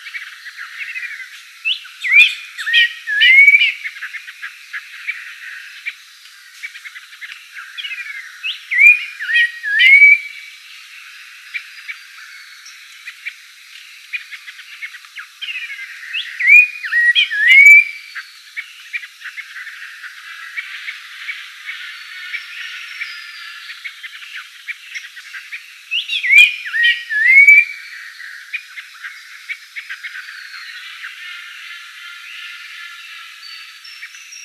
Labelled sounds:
Tanzanian Illadopsis (Illadopsis distans)